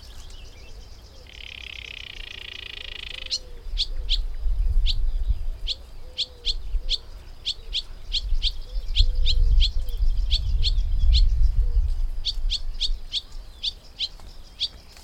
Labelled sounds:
Sedge Warbler (Acrocephalus schoenobaenus)
- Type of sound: song